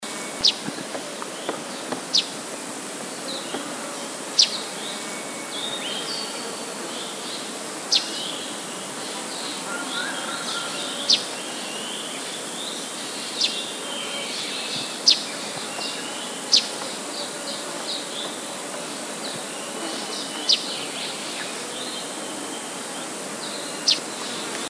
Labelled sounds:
Russet Sparrow (Passer cinnamomeus)
- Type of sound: call
- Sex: male
- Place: near Dongzhai Nature Reserve, Henan Province, China
- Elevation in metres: 120
- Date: 2014-06-17 09:16
- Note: Calling from a power line over agricultural fields